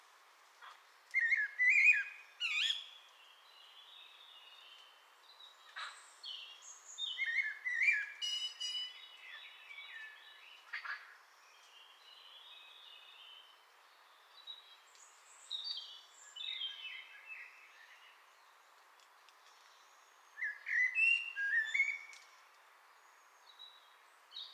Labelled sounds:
Common Blackbird (Turdus merula)
- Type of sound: song
- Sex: male
- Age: adult
- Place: Arrondissement de Bayonne (near Anglet), Pyrénées-Atlantiques, Nouvelle-Aquitaine, le Maharin, France
- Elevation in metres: 10
- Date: 2022-05-25 07:58
- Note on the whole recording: Tascam DR05X and Dodotronic parabole. With tropical notes